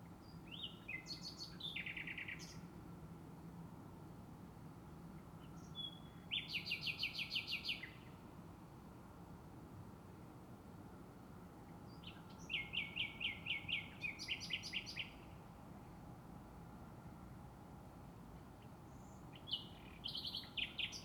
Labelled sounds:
Common Nightingale (Luscinia megarhynchos)
- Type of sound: song